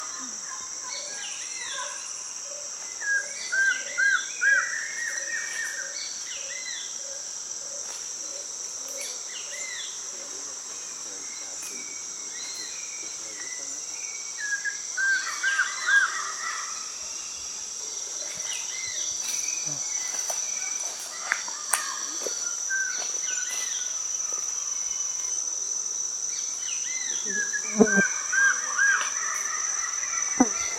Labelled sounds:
Collared Trogon (Trogon collaris)
- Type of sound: song
- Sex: male
- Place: Uarini, State of Amazonas, Brazil
- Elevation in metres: 40
- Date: 2018-04-02 07:30